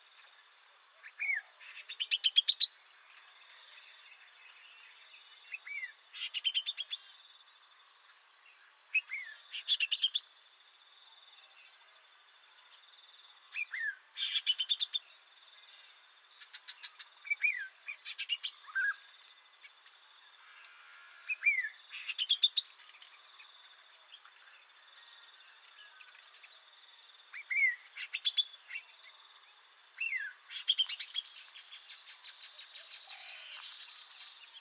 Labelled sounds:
Chestnut-capped Babbler (Timalia pileata)
- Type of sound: duet
- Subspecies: pileata
- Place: Tegenungan, Sukawati, Gianyar Regency, Bali, Indonesia
- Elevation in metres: 70
- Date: 2022-05-07 07:00
- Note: 24dB low pass at 1kHz